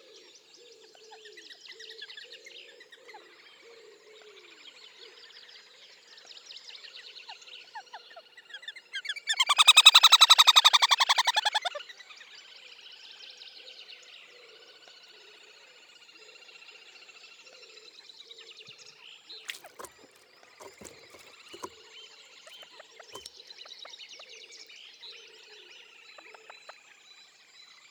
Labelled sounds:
Little Grebe (Tachybaptus ruficollis)